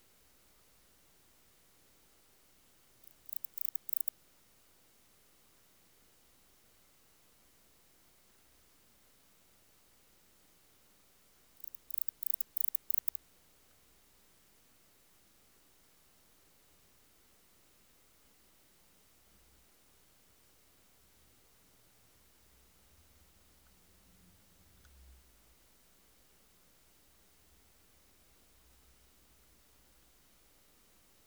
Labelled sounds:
Balkan Saw Bush-cricket (Barbitistes yersini)
- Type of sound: calling song